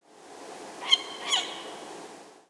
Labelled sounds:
Long-eared Owl (Asio otus)
- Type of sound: alarm call, nocturnal flight call
- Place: Cordes-sur-Ciel, Tarn, Occitanie, France
- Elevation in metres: 280
- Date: 2021-09-28 04:15
- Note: High-pass filtered (500Hz, 6dB). sd702 + clippy em272 + 30cm parabola